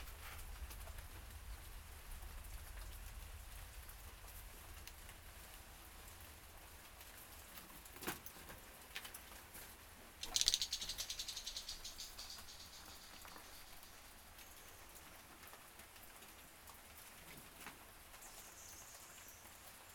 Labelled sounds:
Ameline Swiftlet (Aerodramus amelis)
- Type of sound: masl approx echo location